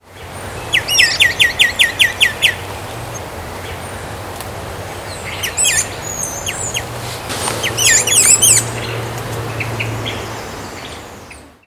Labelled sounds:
White-winged Becard (Pachyramphus polychopterus)
- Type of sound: song
- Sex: male
- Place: Parque do Caracol, Canela, Rio Grande do Sul, state, Brazil
- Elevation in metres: 700
- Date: 2013-10-30 09:00